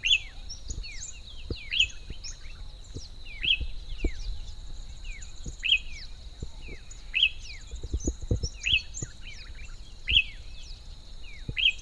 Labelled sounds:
Miombo Wren-Warbler (Calamonastes undosus)
- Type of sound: song